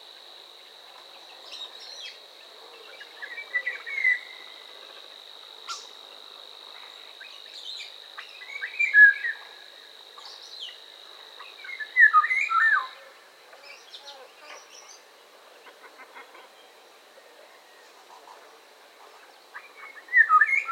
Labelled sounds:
Eurasian Golden Oriole (Oriolus oriolus)
- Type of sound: song